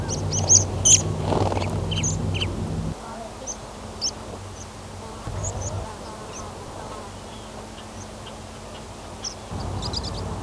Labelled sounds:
Meadow Pipit (Anthus pratensis)
- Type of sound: alarm call, call, flight call
- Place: Flatey Island, Iceland
- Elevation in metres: 0
- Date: 2018-07-17 12:00